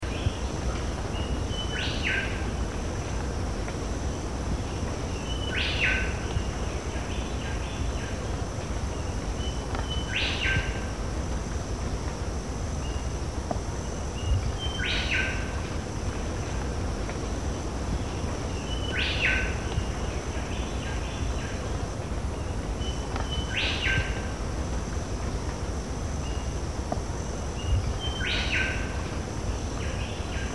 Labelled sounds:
New Caledonian Whistler (Pachycephala caledonica)
- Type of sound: call, song
- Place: Parc Provincial de La Riviere bleue, New Caledonia, France
- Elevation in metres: 550
- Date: 1998-12-12 09:00